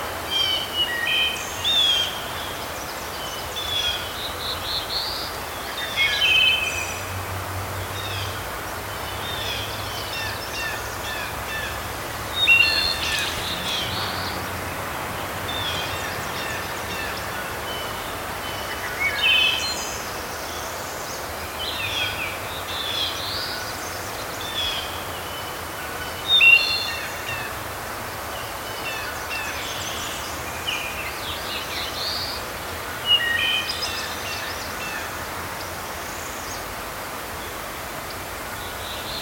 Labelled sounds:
Wood Thrush (Hylocichla mustelina)
- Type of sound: song
- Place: Hawk Rise Sanctuary (near Linden), Union County, New Jersey, United States
- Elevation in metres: 0
- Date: 2020-05-04 07:30
- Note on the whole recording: Hardwood forest